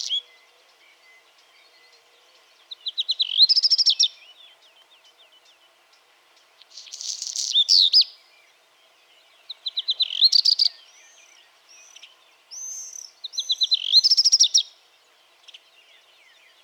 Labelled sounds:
Black Redstart (Phoenicurus ochruros)
- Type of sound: song